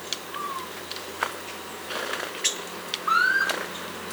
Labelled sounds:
White-faced Nunbird (Hapaloptila castanea)
- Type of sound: song
- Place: ECOAN Lodge, Abra Patricia, Peru
- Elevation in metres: 2300
- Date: 2022-11-14 15:30